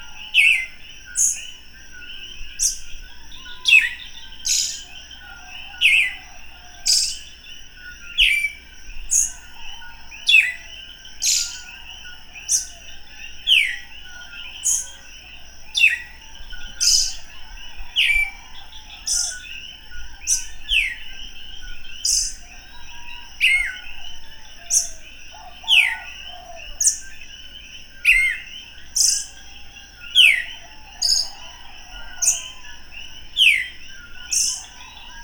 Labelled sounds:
Red-legged Thrush (Turdus plumbeus)
- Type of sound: song